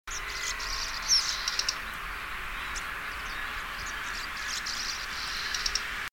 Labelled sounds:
Blue-and-white Swallow (Pygochelidon cyanoleuca)
- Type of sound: song
- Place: Encarnacion, Paraguay
- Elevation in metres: 0
- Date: 2007-07-18 13:00
- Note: song from perched adult